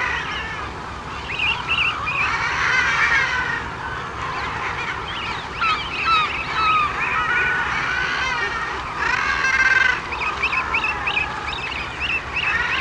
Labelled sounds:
Common Murre (Uria aalge)